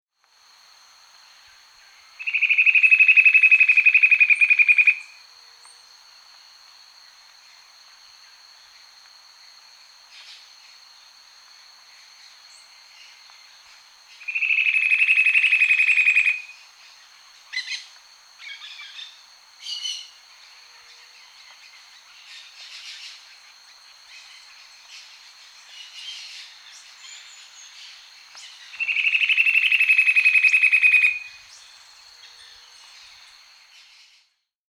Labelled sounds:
Bay Hornero (Furnarius torridus)
- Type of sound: call?
- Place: Padre Island near Cumaceba lodge, Loreto, Peru
- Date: 2010-07-29 6:30